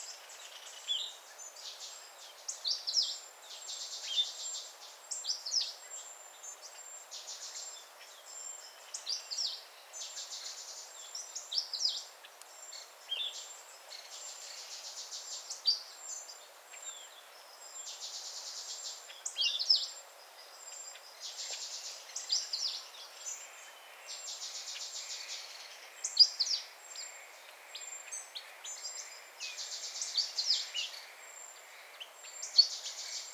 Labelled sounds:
Blue-winged Minla (Actinodura cyanouroptera)
- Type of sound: call